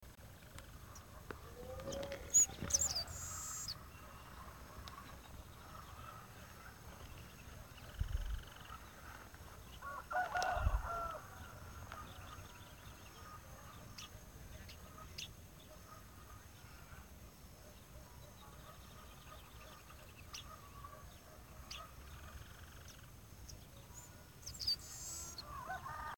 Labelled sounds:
White-browed Blackbird (Leistes superciliaris)
- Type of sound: song
- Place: Lagoa do Finado Doutor Átila -Pão de Açúcar-Alagoas -Brasil, Brazil
- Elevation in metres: 100
- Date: 2012-06-17 11:59
- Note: cantava em uma pequena rama